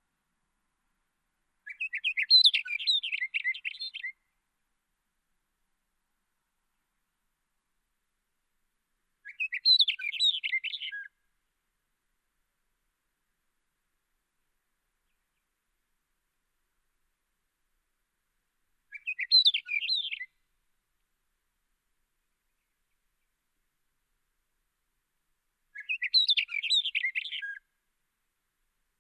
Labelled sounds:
Hume's Wheatear (Oenanthe albonigra)
- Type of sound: song